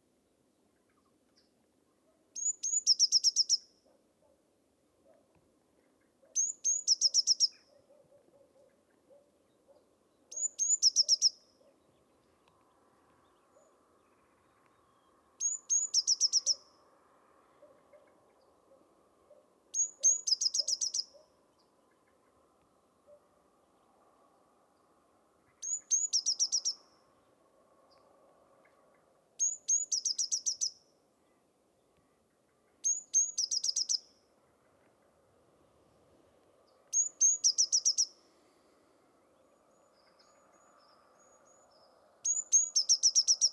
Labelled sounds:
Eurasian Blue Tit (Cyanistes caeruleus)
- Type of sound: song